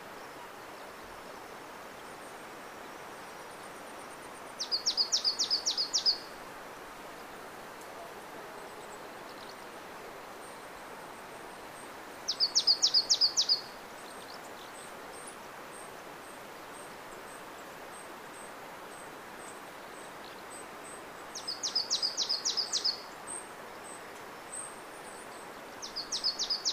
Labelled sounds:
Coal Tit (Periparus ater)
- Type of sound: song